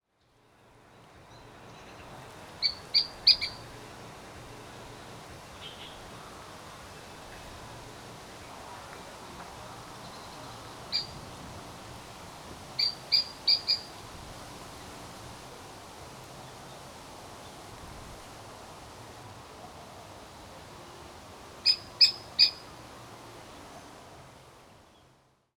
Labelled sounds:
Grey-capped Pygmy Woodpecker (Yungipicus canicapillus)
- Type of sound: call
- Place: Century Park, Shanghai, China
- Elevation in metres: 0
- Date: 2024-01-07 09:31